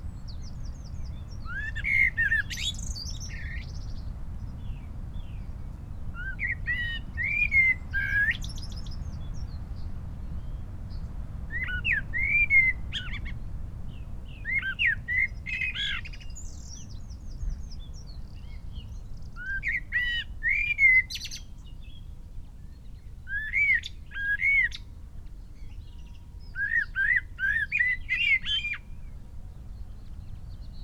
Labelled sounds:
Common Blackbird (Turdus merula)
- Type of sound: song